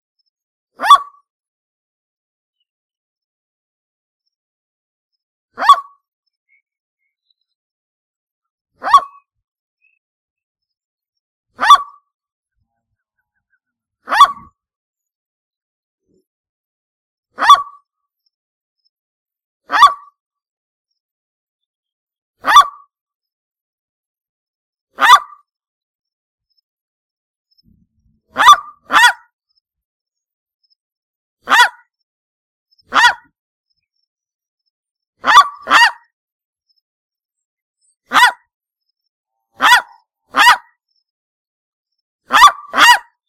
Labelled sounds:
Red-legged Seriema (Cariama cristata)
- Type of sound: call, song
- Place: Pirajuí, Pirajuí, São Paulo, Brazil
- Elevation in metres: 460
- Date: 2015-04-16 07:11